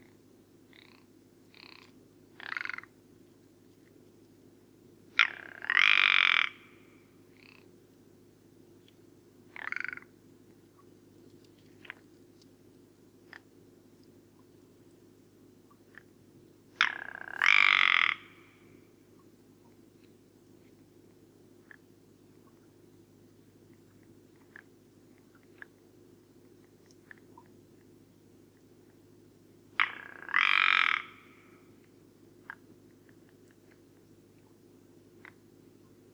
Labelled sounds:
Rock Ptarmigan (Lagopus muta)